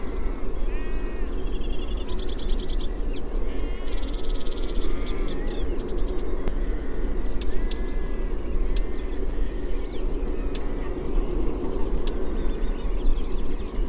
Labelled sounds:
Sedge Warbler (Acrocephalus schoenobaenus)
- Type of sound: song
- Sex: male
- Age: adult
- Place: Tacumshin Lake (East End), County Wexford, Ireland
- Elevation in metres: 0
- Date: 2022-05-08 19:30